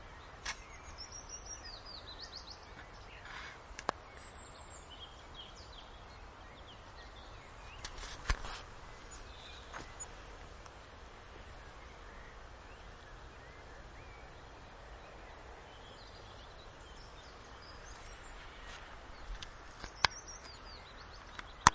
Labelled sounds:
Willow Warbler (Phylloscopus trochilus)
- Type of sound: song
- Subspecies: trochilus
- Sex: male
- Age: adult
- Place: Kęty - wał przeciwpowodziowy (near Kęty), Powiat oświęcimski, Małopolskie, Poland
- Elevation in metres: 280
- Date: 2021-05-01 19:00